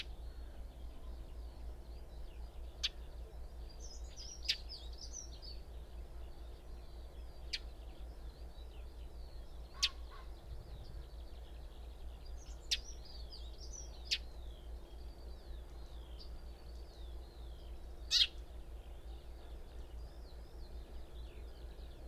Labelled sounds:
Eurasian Tree Sparrow (Passer montanus)
- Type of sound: call
- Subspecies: montanus
- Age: adult
- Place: Ryedale District (near Helperthorpe), North Yorkshire, England, United Kingdom
- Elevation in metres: 80
- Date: 2020-04-07 06:35
- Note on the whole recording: Tree sparrow call ... dpa 4060s in a parabolic to MixPre 3 ... not filtered ... background noise